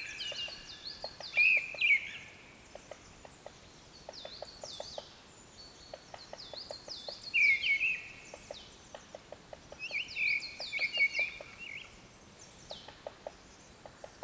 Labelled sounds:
Mistle Thrush (Turdus viscivorus)
- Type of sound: song